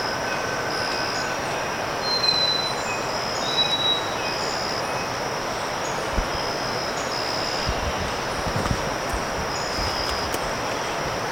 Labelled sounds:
Southern Nightingale-Wren (Microcerculus marginatus)
- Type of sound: song